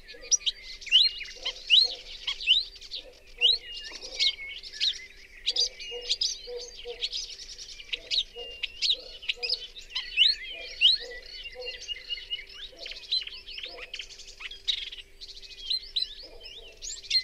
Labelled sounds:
Marsh Warbler (Acrocephalus palustris)
- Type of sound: song